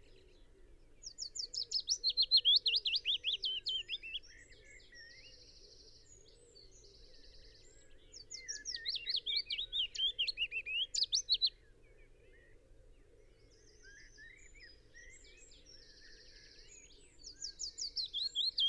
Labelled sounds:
Willow Warbler (Phylloscopus trochilus)
- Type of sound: song